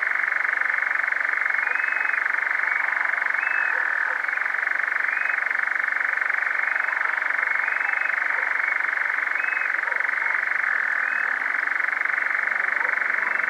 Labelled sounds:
European Nightjar (Caprimulgus europaeus)
- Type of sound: song